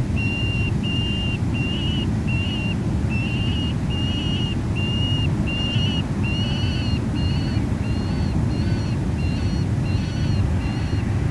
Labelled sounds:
Peregrine Falcon (Falco peregrinus)
- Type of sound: flight call